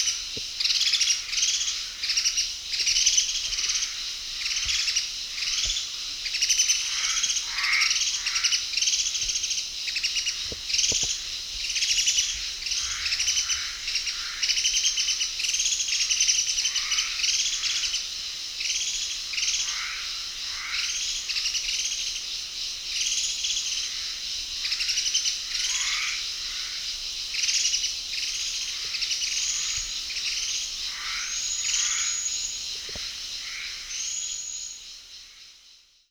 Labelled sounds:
Streaked Wren-Babbler (Gypsophila brevicaudata)
- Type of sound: alarm call